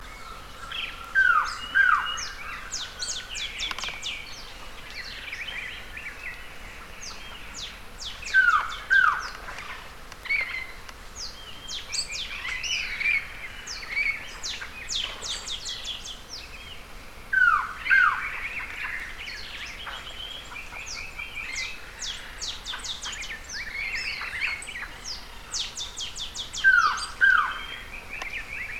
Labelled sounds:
Collared Trogon (Trogon collaris)
- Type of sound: song
- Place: Canyon del Sumidero, Chiapas, Mexico
- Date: 2003-04-15 08:30
- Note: ID certainty 100%. (Archiv. tape 167 side A track 39 seq. A)